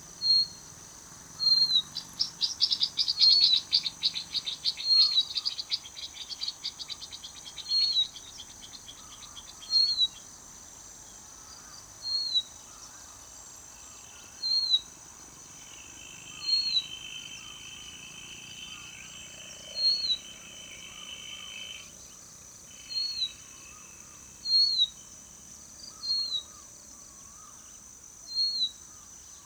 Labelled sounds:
Siberian Rubythroat (Calliope calliope)
- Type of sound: call
- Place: Thap Yao (near Bangkok), Lat Krabang, Krung Thep Maha Nakhon, Thailand
- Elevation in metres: 0
- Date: 2023-12-13 06:31